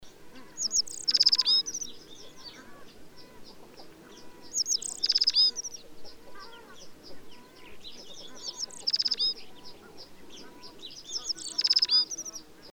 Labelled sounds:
Brown Accentor (Prunella fulvescens)
- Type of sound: song
- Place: Terkhiin Tsagaan Nuur, Mongolia
- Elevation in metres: 2100
- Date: 2013-06-04 08:03